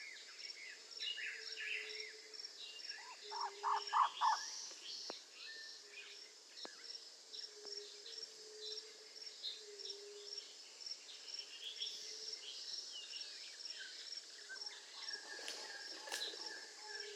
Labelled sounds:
Elegant Trogon (Trogon elegans)
- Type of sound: song